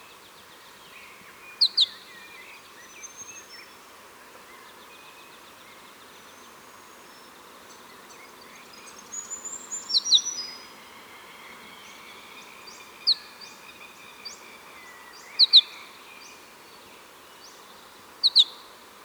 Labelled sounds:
New Holland Honeyeater (Phylidonyris novaehollandiae)
- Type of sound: call